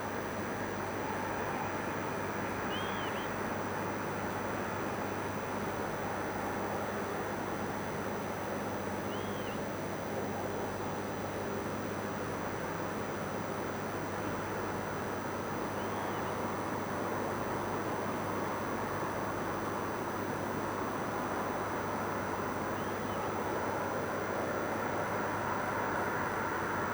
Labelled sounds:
Northern Lapwing (Vanellus vanellus)
- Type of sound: nocturnal flight call
- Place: Plaça Vila VNG - Catalunya, Spain
- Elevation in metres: 20
- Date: 2022-12-18 02:40